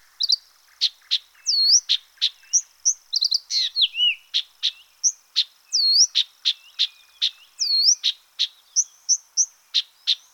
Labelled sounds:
Blyth's Reed Warbler (Acrocephalus dumetorum)